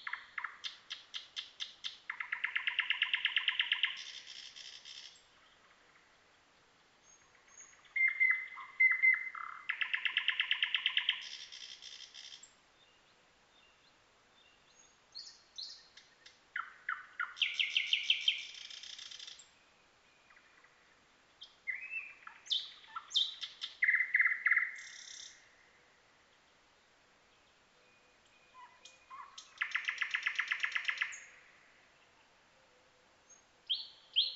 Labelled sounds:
Thrush Nightingale (Luscinia luscinia)
- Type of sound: song